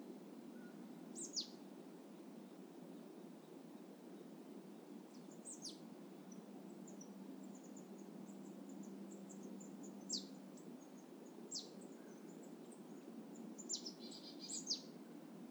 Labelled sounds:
Marsh Tit (Poecile palustris)
- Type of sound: call